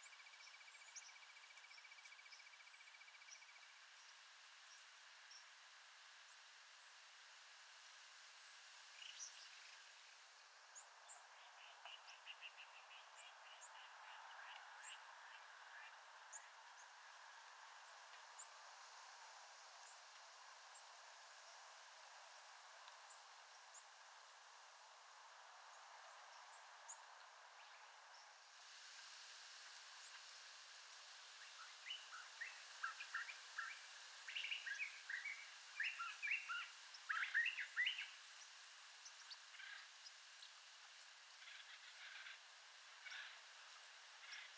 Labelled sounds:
Curve-billed Thrasher (Toxostoma curvirostre)